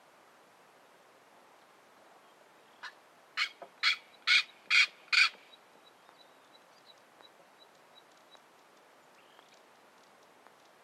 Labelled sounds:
Southern Black Korhaan (Afrotis afra)
- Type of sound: call
- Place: Grahamstown, Western District, Eastern Cape, South Africa
- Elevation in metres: 550
- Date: 2017-10-01 12:30